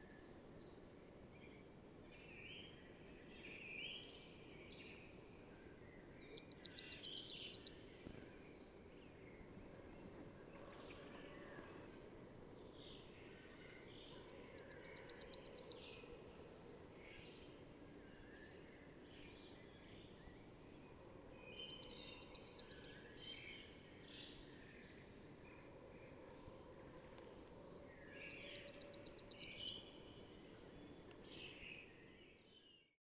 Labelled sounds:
Yellowhammer (Emberiza citrinella)
- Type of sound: song